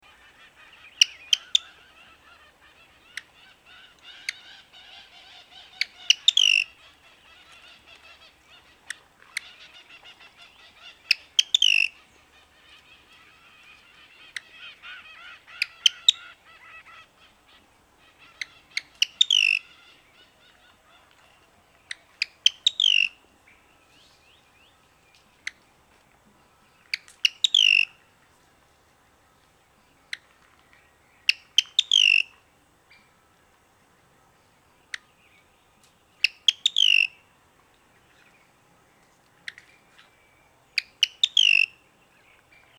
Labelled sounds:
Pearly-vented Tody-Tyrant (Hemitriccus margaritaceiventer)
- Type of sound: call, song
- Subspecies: margaritaceiventer
- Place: Brazil Pousada Penhasco, Chapada dos Guimarães, Mato Grosso, Brazil
- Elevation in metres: 800
- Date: 2012-10-04 16:20